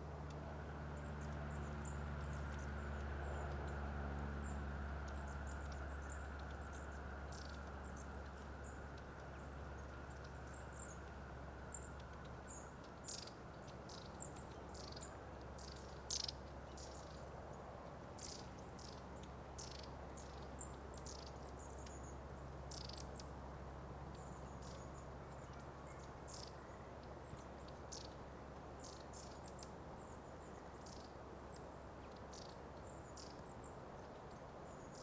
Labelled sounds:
Long-tailed Tit (Aegithalos caudatus)